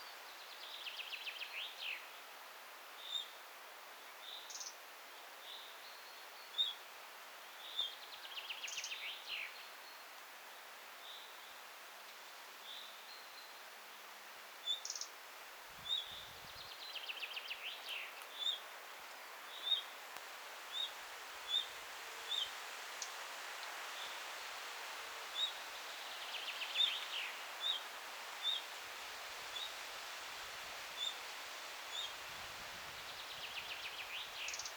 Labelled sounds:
Red-breasted Flycatcher (Ficedula parva)